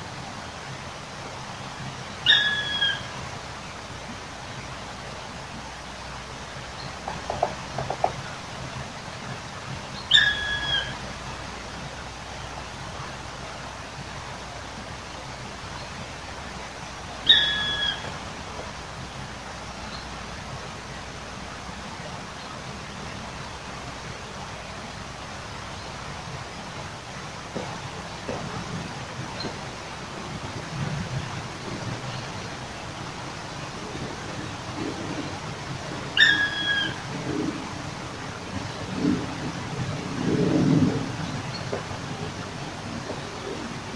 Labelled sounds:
Black Woodpecker (Dryocopus martius)